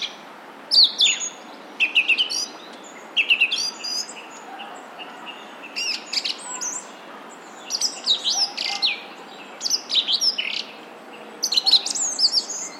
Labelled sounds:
Song Thrush (Turdus philomelos)
- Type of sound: song